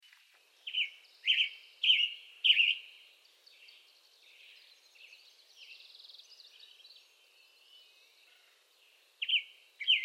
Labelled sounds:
Western Tanager (Piranga ludoviciana)
- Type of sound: dawn song
- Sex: male
- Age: adult
- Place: Twilight Campground, Pinaleno Mountains, Graham County, Arizona, United States
- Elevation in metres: 2300
- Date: 2020-06-12 05:11
- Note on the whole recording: not seen; from canopy of 25 m pines